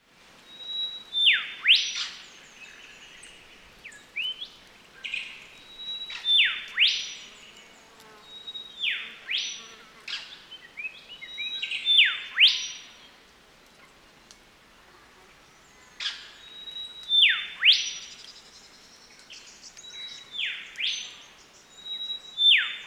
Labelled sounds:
Olive Whistler (Pachycephala olivacea)
- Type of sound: song
- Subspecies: macphersoniana
- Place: Barrington Tops, New South Wales, Australia
- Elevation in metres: 1400
- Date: 2014-11-03 08:30